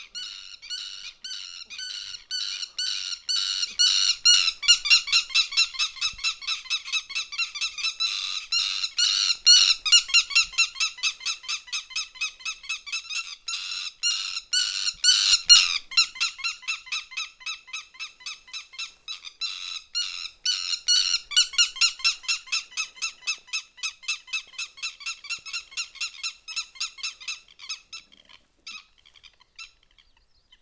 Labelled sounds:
Andean Lapwing (Vanellus resplendens)